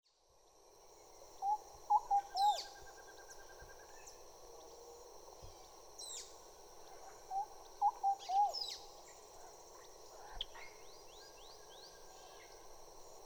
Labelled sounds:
Short-billed Pigeon (Patagioenas nigrirostris)
- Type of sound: call, song
- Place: Hopeville, Toledo District, Belize
- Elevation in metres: 10
- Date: 2016-12-04 07:30